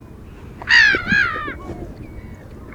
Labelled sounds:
Black-headed Gull (Chroicocephalus ridibundus)
- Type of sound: flight call
- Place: Orbetello lagoon, Orbetello, Italy
- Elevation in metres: 0
- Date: 2010-03-15 18:30